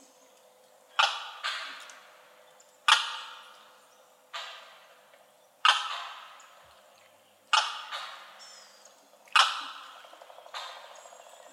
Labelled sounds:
Limpkin (Aramus guarauna)
- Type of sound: call